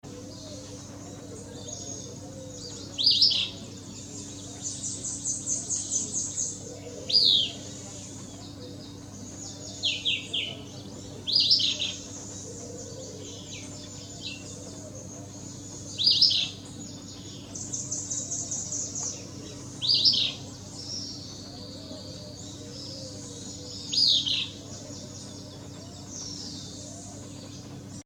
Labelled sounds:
Caribbean Elaenia (Elaenia martinica)
- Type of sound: call, song
- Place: Sion Hill, Saint James, Barbados
- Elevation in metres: 170
- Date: 2018-04-04 06:45